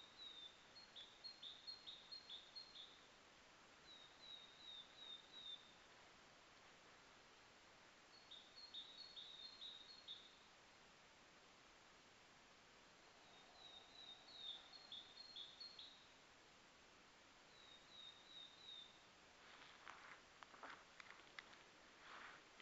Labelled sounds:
Willow Tit (Poecile montanus)
- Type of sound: song